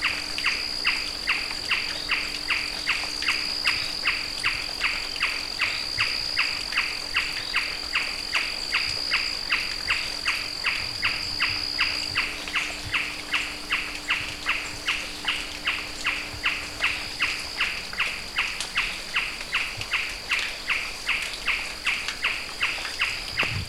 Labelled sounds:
Long-tailed Tapaculo (Scytalopus micropterus)
- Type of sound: song